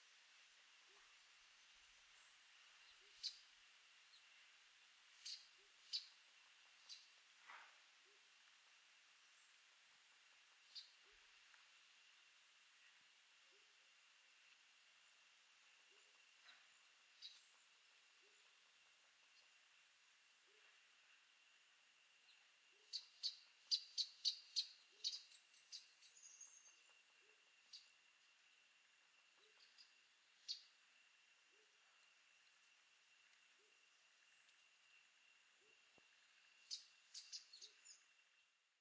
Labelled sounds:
Red-vented Malimbe (Malimbus scutatus)
- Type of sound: call